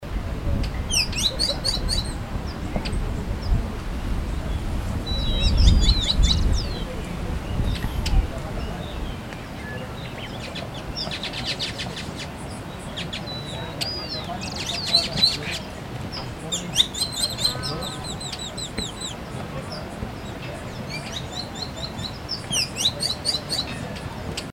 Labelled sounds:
Carib Grackle (Quiscalus lugubris)
- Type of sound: song
- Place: Quindío: Valle de Cocora, Salento 1950 m, Colombia
- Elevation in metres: 1950
- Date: 2022-09-18 09:52